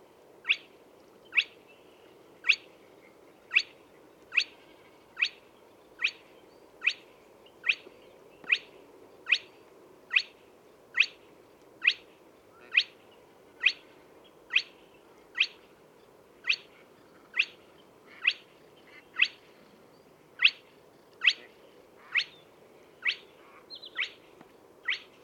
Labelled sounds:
Spotted Crake (Porzana porzana)
- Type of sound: song